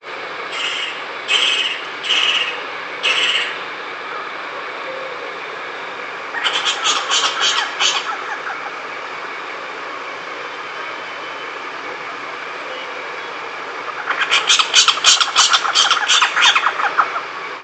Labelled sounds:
Spotted Owlet (Athene brama)
- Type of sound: call
- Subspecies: brama
- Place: Mumbai, Mumbai Suburban, Maharashtra, India
- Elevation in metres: 40
- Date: 2016-04-06 21:30